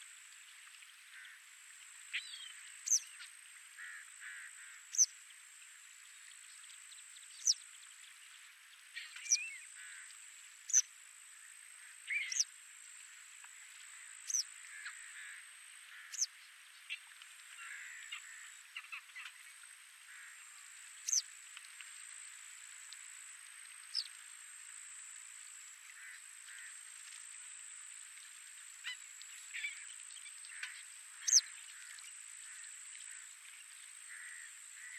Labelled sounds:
Citrine Wagtail (Motacilla citreola)
- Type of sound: call
- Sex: male
- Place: Dhofar Governorate, Oman
- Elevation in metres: 0
- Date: 2019-11-13 08:00